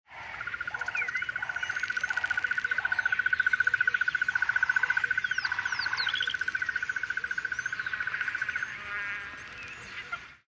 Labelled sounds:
Crested Barbet (Trachyphonus vaillantii)
- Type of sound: song
- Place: Zaagkuildrift road to Kgomo-Kgomo, Gauteng, South Africa
- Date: 2013-02-02 08:00